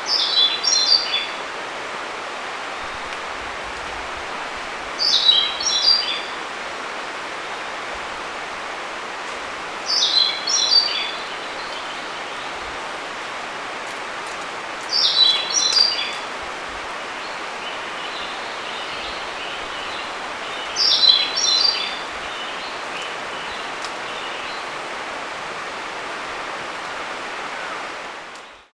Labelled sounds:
Black-headed Nightingale-Thrush (Catharus mexicanus)
- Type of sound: song